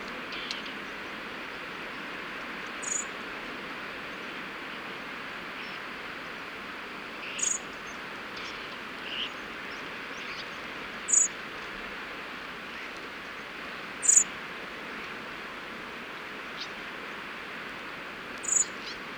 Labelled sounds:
Common Blackbird (Turdus merula)
- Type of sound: flight call